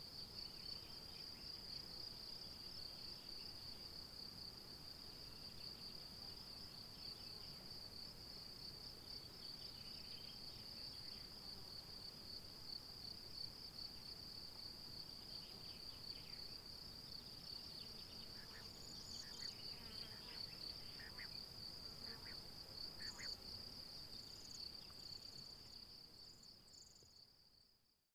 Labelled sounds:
Common Quail (Coturnix coturnix)
- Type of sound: call